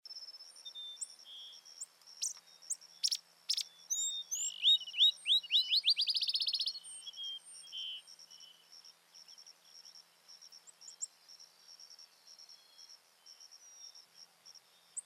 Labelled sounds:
Botteri's Sparrow (Peucaea botterii)
- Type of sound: flight song, song
- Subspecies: arizonae
- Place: San Bernardino National Wildlife Refuge, Cochise County, Arizona, United States
- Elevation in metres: 1100
- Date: 2011-08-13 06:36
- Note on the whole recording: first partially in flight, last in long, level flight to a new perch, ones in between from perch, 2nd cut of this individual